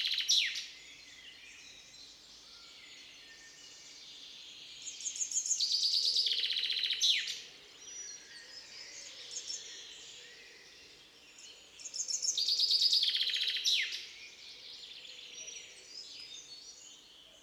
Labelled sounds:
Common Chaffinch (Fringilla coelebs)
- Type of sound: song